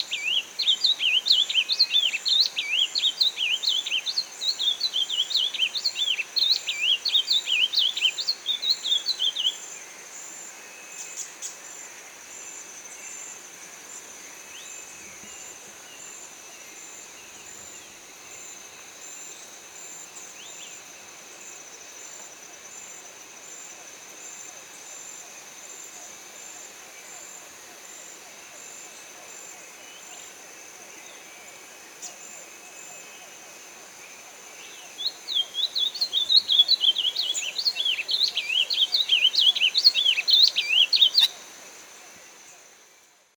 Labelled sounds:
Ultramarine Grosbeak (Cyanoloxia brissonii)
- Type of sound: song